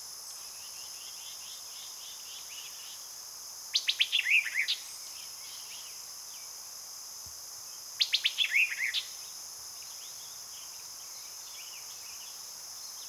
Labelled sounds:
White-eyed Vireo (Vireo griseus)
- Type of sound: song